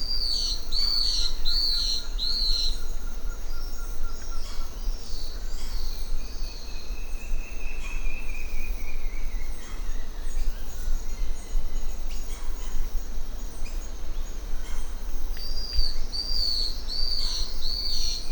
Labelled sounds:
Scaled Antbird (Drymophila squamata)
- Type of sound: song